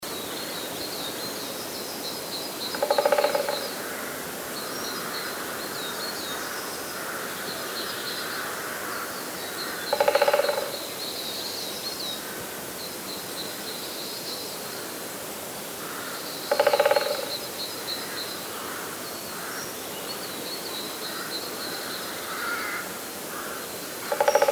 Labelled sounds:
Great Spotted Woodpecker (Dendrocopos major)
- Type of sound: drumming
- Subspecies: pinetorum
- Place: Beacon Hill, Northumberland, United Kingdom
- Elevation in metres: 184
- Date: 2011-02-08 08:30